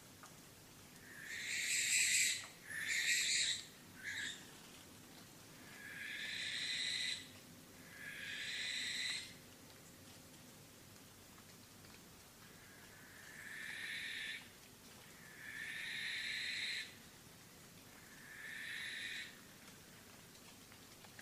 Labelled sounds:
Western Barn Owl (Tyto alba)
- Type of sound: call
- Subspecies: alba
- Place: Pléhédel, Côtes-d'Armor, Bretagne, France
- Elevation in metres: 90
- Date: 2020-06-16 01:30
- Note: The species currently nests in the chimney of a neighboring farm